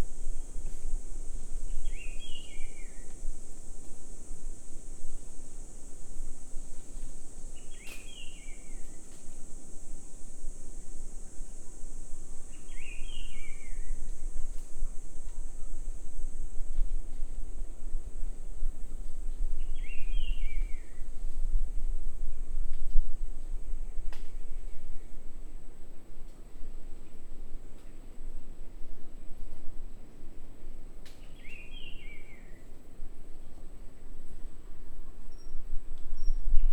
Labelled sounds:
Slate-colored Grosbeak (Saltator grossus)
- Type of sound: song